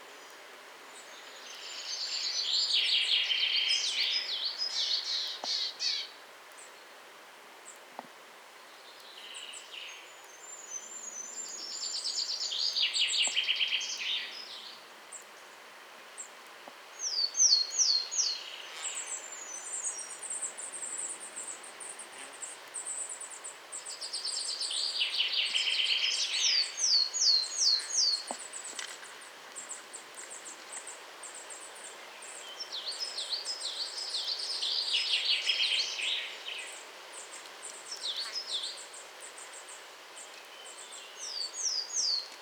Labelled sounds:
Willow Tit (Poecile montanus)